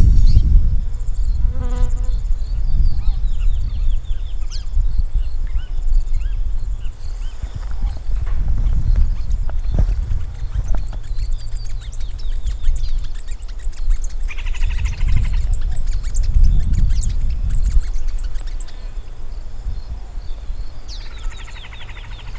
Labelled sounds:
Morelet's Seedeater (Sporophila morelleti)
- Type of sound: song